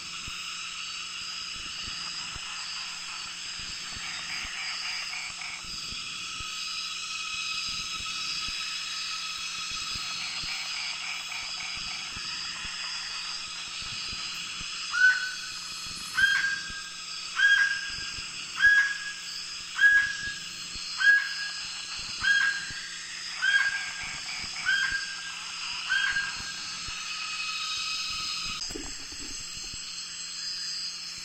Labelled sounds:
Shovel-billed Kookaburra (Clytoceyx rex)
- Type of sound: song